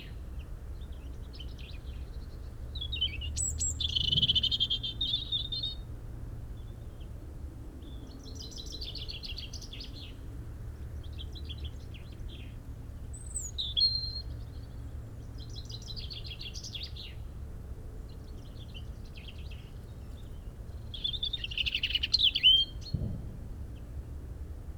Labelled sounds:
European Robin (Erithacus rubecula)